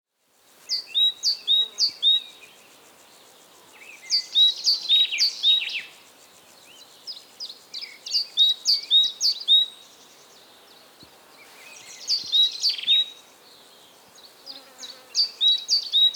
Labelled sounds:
Great Tit (Parus major)
- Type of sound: song
- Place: Darkesh, Maneh Va Samalqan, North Khorasan Province, Iran
- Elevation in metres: 1600
- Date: 2022-04-30 12:00